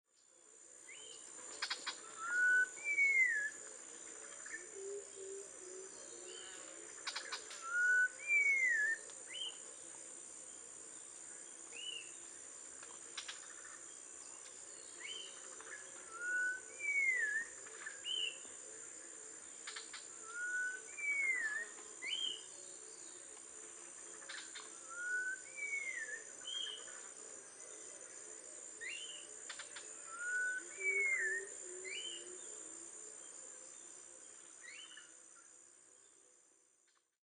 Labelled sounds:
White-tailed Alethe (Alethe diademata)
- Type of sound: begging call, song
- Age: juvenile
- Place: Kakum NP, Ghana
- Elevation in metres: 140
- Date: 2017-11-05 08:40